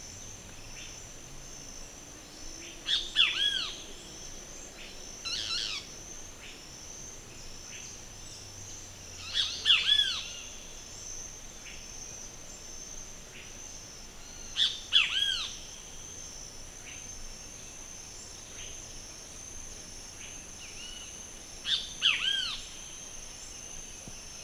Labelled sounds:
Great Kiskadee (Pitangus sulphuratus)
- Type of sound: song